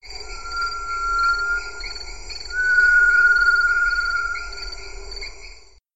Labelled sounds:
Great Tinamou (Tinamus major)
- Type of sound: song
- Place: BDFFP, Amazonas state, Brazil
- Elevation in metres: 110